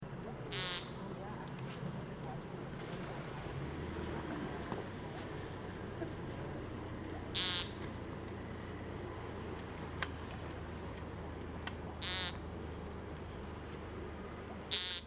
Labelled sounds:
American Woodcock (Scolopax minor)
- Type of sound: song
- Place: Pelee (near Leamington), Essex County, Ontario, Canada
- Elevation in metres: 180
- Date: 2019-05-13 21:00